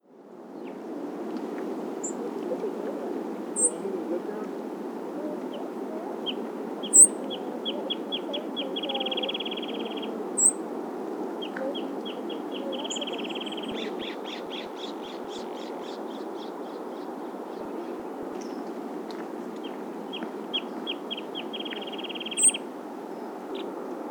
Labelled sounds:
Sooty Fox Sparrow (Passerella unalaschcensis)
- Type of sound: call
- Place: Los Osos, Montana de Oro Campground, San Luis Obispo County, California, United States
- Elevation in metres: 20
- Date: 2020-11-14 8:07